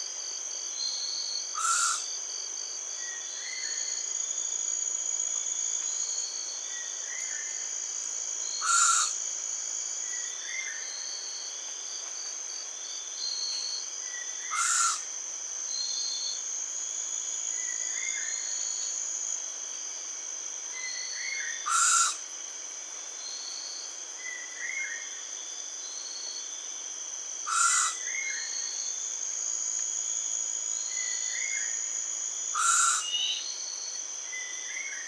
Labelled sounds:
Collared Scops Owl (Otus lettia)
- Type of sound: call